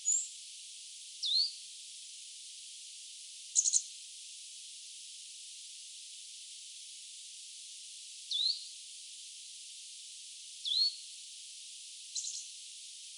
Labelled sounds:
Coal Tit (Periparus ater)
- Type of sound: call